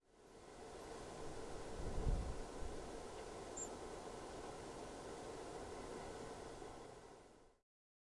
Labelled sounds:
European Robin (Erithacus rubecula)
- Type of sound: nocturnal flight call
- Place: Landsort, Nynäshamn Municipality, Stockholms län, Sweden
- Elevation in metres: 10
- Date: 2021-05-07 23:00
- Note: Flycatcher sp